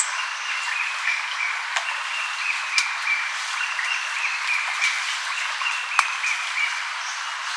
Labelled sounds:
Barred Long-tailed Cuckoo (Cercococcyx montanus)
- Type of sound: song
- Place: Vikongwa camp and general area, Ndundulu, Udzungwa Mts, Tanzania
- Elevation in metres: 1440
- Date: 2018-11-02 07:27